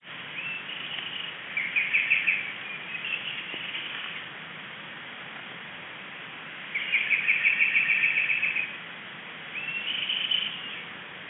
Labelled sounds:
Dusky Antbird (Cercomacroides tyrannina)
- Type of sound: begging call, song
- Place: Vía Antigua a Neiva, Mirador de los tucanes, Colombia
- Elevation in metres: 1300
- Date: 2016-09-17 08:00
- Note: Inside bushes at a tropical humid forest (1300m of altitud) at the amazonian slopes of eastern andes at south of Colombia. Not seen. En matorrales bajos cerca a bosque tropical húmedo a unos 1300 metros de altura en el cañón del río Hacha, antigua vía de Florencia Caquetá a Huila en la vertiente amazónica de la cordillera oriental